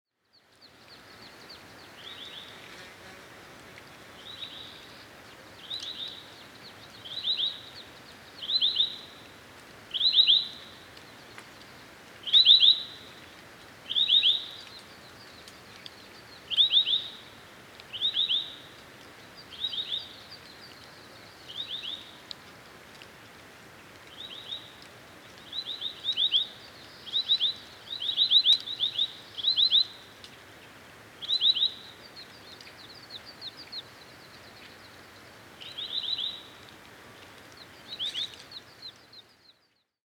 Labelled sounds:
Long-tailed Minivet (Pericrocotus ethologus)
- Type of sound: call
- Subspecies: laetus
- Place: Polangpati, Rasuwa, Bagmati Province, Nepal
- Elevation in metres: 3100
- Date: 2023-03-05 10:00